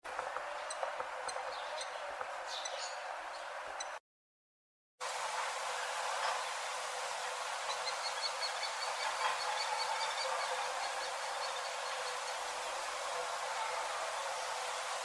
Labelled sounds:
Common Kestrel (Falco tinnunculus)
- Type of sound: call, flight call
- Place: sevilla, andalucía, Spain
- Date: 2015-03-04